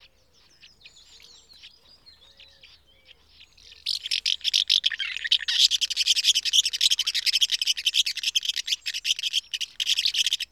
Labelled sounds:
Common House Martin (Delichon urbicum)
- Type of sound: song
- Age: adult
- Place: near Colwell, Northumberland, England, United Kingdom
- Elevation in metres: 200
- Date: 1997-06-15 06:00
- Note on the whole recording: adult call at nest; very close, mic placed at 20cm, unprocessed